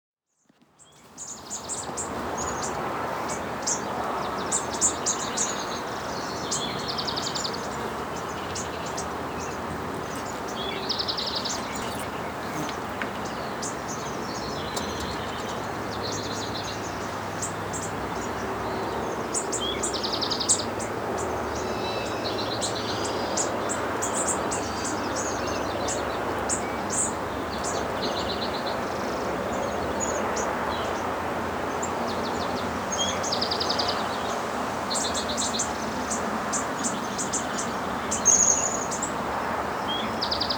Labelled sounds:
American Bushtit (Psaltriparus minimus)
- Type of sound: call
- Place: Lyons, Boulder County, Colorado, United States
- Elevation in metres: 1700
- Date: 2023-07-12 8:00
- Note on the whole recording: 3 birds foraging in Maple Tree